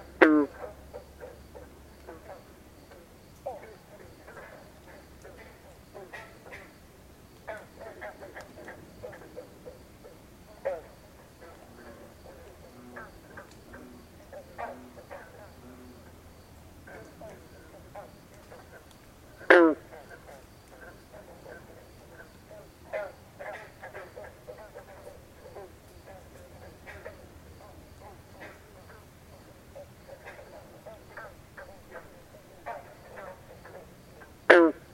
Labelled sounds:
Bronze Frog (Aquarana clamitans)
- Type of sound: advertisement call